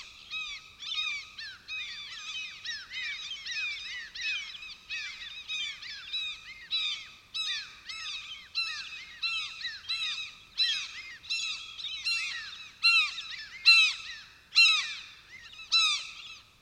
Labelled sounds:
Common Gull (Larus canus)